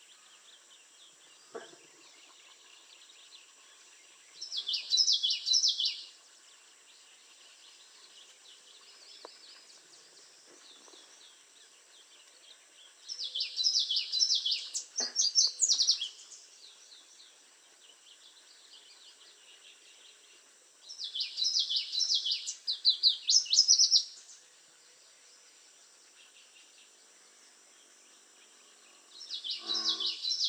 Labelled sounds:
American Yellow Warbler (Setophaga aestiva)
- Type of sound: song